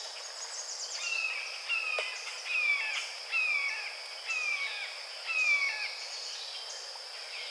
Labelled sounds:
Red-shouldered Hawk (Buteo lineatus)
- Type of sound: call
- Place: Great SWamp NWR, Morris County, New Jersey, United States
- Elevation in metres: 70
- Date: 2022-06-03 08:00